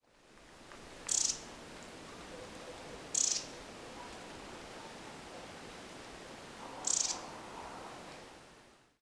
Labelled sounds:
Coal Tit (Periparus ater)
- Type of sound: call
- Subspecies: ledouci
- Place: Djebel Statir, Ghardimaou, Jendouba, Tunisia
- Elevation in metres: 1000
- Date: 2015-11-13 17:10